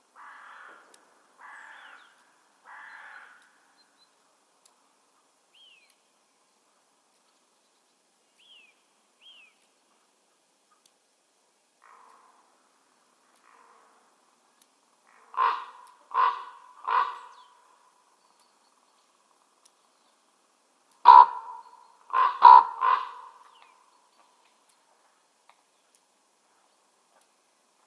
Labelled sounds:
Northern Raven (Corvus corax)
- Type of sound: call